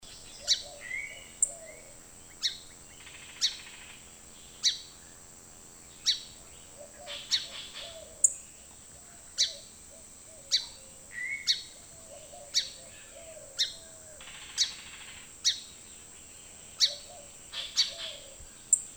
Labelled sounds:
Song Sparrow (Melospiza melodia)
- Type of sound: call
- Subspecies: fallax
- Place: San Bernardino National Wildlife Refuge, Cochise County, Arizona, United States
- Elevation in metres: 1100
- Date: 2012-07-31 08:25
- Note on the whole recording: 3rd cut of this individual today; excited or agitated vocally, but feeding on the ground through all of this, so I am not sure what the story was